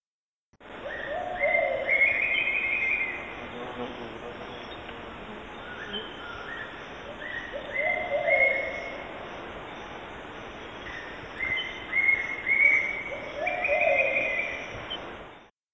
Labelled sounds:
Bright-rumped Attila (Attila spadiceus)
- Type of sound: song
- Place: BDFFP, Amazonas state, Brazil
- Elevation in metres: 110